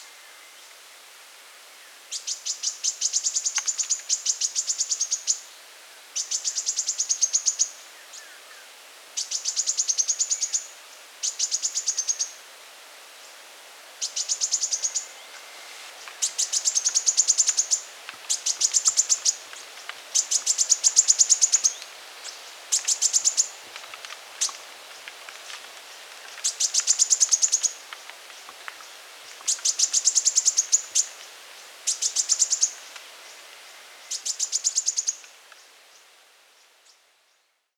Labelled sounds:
Mrs. Gould's Sunbird (Aethopyga gouldiae)
- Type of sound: call